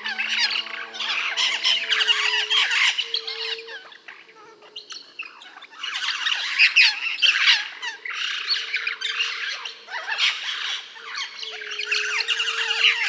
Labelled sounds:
White-fronted Amazon (Amazona albifrons)
- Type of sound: call